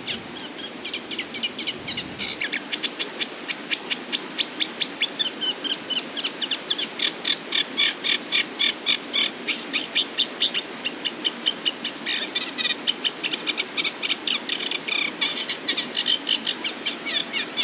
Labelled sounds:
Eurasian Reed Warbler (Acrocephalus scirpaceus)
- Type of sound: song